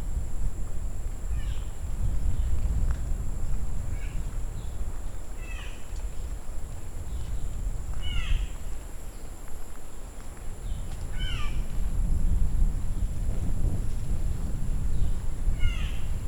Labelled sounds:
Mariana Crow (Corvus kubaryi)
- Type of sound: song